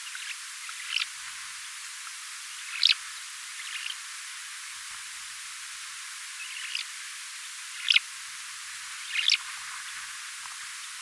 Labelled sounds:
Andean Swallow (Orochelidon andecola)
- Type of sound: call